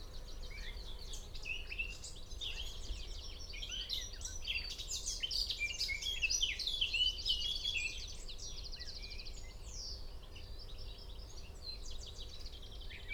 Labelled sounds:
Eurasian Blackcap (Sylvia atricapilla)
- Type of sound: song